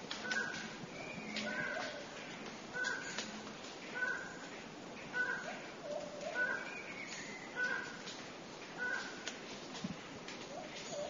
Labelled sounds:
Highland Tinamou (Nothocercus bonapartei)
- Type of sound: song